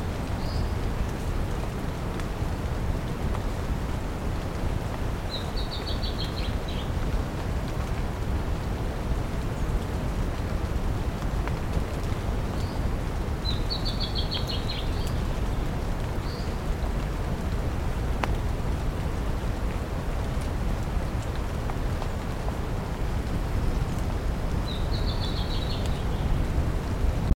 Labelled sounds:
Bertoni's Antbird (Drymophila rubricollis)
- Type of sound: Song